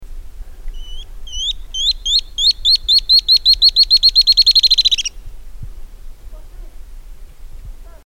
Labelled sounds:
Vilcabamba Thistletail (Asthenes vilcabambae)
- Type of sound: song
- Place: Provincia de La Convención, Cuzco, Peru
- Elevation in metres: 3700
- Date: 2016-09-22 17:30
- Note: In response to playback. In low, wet, scrubby, paramo/puna type vegetation at the edge of agriculture. Right at the pass/road fork above the town of Vilcabamba proper. All recordings from this location are the same 1-2 individual(s)